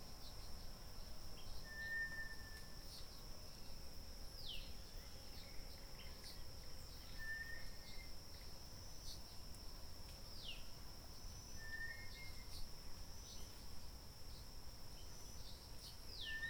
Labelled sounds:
Sunbittern (Eurypyga helias)
- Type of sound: song